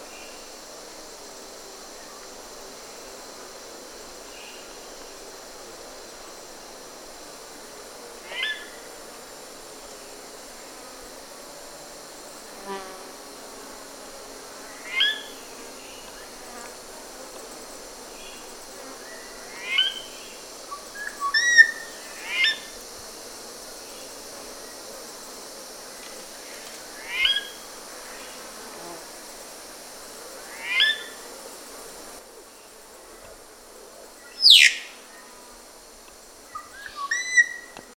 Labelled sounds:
Long-tailed Myna (Mino kreffti)
- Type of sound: call
- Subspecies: sanfordi
- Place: Mt Austen, Guadalcanal, Solomon Islands
- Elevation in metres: 300
- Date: 2015-09-20 10:12